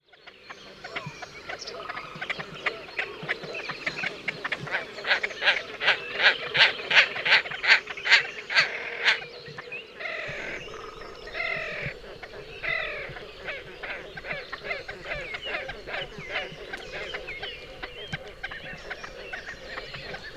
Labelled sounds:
Great Crested Grebe (Podiceps cristatus)
- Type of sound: song
- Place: Tullgarn, Hölö, Södermanland, Sweden
- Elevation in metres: 0
- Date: 2020-04-11 05:44
- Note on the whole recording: Recorded: General observations: A shallow bay surrounded by large reed belts. Two pairs of Crested Grebes are engaging in some kind of courtship on the open water. Recording remarks: There is some handling noise (at low frequencies) all throughout the recording. Other distinguishable species: Sound classification and rendering: NatureGuides, 2020, Birds of Western Palearctic, AppStore; Svensson, Mullarney and Zetterström, 2009, Collins Bird Guide, Second Edition, HarperCollinsPublishers Recording equipment: Dodotronic Hi-sound Stereo AOL Parabolic Microphone, Zoom H5 Recorder